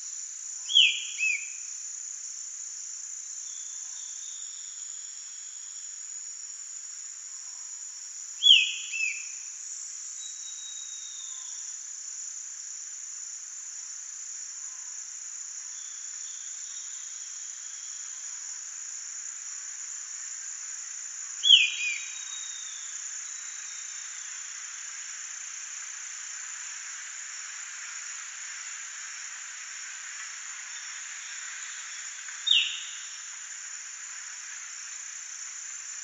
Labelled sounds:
Ringed Antpipit (Corythopis torquatus)
- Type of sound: song